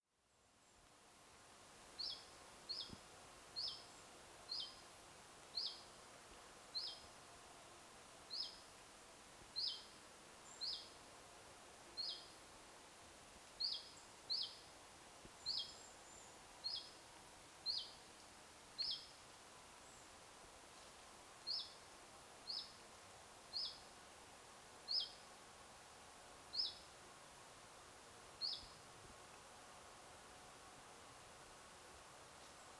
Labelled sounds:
Common Chiffchaff (Phylloscopus collybita)
- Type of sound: call
- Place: Naturpark Stromberg-Heuchelberg, Baden-Württemberg, Germany
- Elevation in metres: 300
- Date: 2017-09-02 18:32
- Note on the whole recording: Sweeoo call. Saplings and a few tall deciduous trees. Common Chiffchaff (Phylloscopus collybita) sweeoo calls 2017